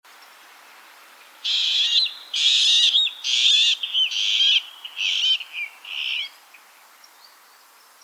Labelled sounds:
Water Rail (Rallus aquaticus)
- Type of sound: call
- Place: Retie, Antwerpen, Vlaanderen, Belgium
- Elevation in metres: 20
- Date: 2018-04-14 20:30